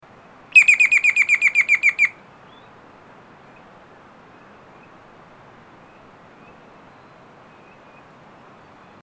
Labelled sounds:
Chestnut Antpitta (Grallaria blakei)
- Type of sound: call
- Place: Apalla-Andamarca Road, Junin, Peru
- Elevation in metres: 2700
- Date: 2013-09-18 08:00
- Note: Photo of the same bird in this recording